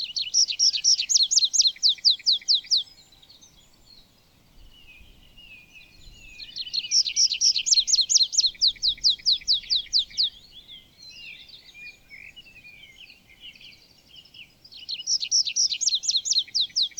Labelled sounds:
Tree Pipit (Anthus trivialis)
- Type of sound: song